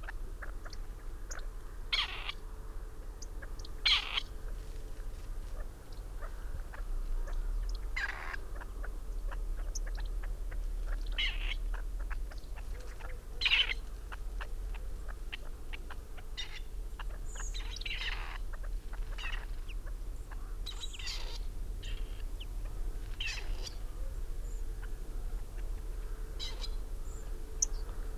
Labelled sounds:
Grey Partridge (Perdix perdix)
- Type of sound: call